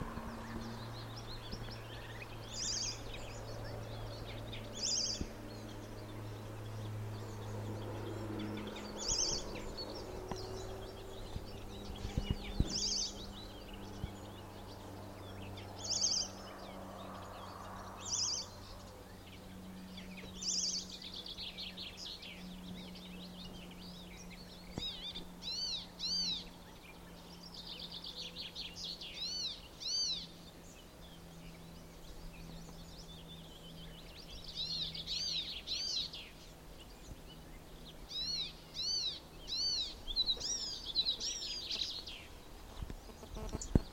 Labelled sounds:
Icterine Warbler (Hippolais icterina)
- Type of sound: song
- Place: Laggan, Highland, Scotland, United Kingdom
- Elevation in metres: 260
- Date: 2016-06-10 11:00
- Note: No modification. Bird in Birches 10m from ground. Traffic noise